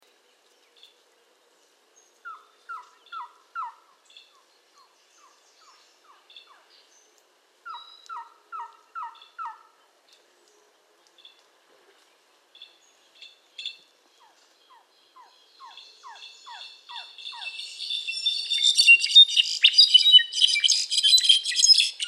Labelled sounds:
Brown-backed Solitaire (Myadestes occidentalis)
- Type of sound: song
- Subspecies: occidentalis
- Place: Reserva de la Chara Pinta (Tufted Jay Preserve), Sinaloa, Mexico
- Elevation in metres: 2100
- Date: 2019-04-21 11:58
- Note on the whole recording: the introductory notes take about 15 seconds before the full song (fabulous) occurs; more than one bird